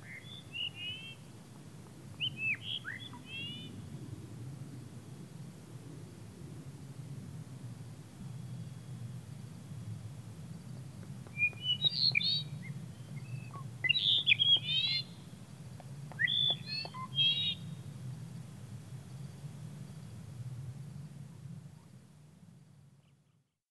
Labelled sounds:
Dupont's Lark (Chersophilus duponti)